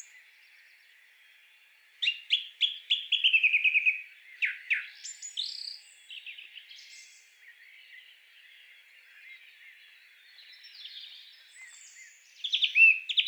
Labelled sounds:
Song Thrush (Turdus philomelos)
- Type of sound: song